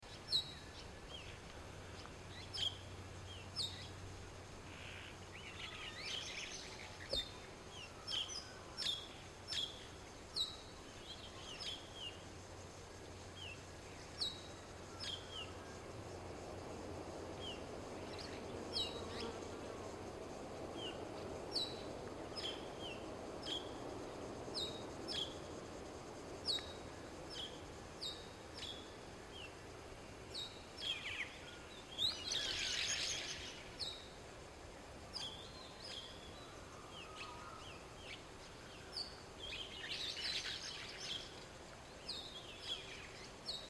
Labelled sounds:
Red-rumped Parrot (Psephotus haematonotus)
- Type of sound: call
- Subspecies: haematonotus
- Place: Greenvale, Victoria, Australia
- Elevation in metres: 170
- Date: 2015-02-15 11:00
- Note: Several birds calling from a dead tree